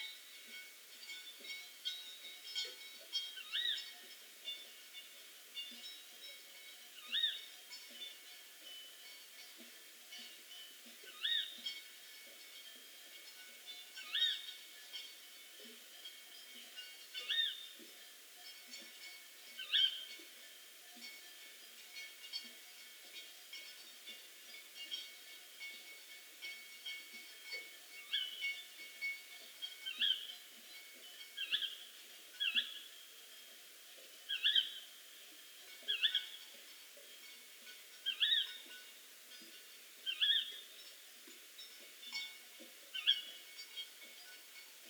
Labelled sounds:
Tawny Owl (Strix aluco)
- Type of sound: call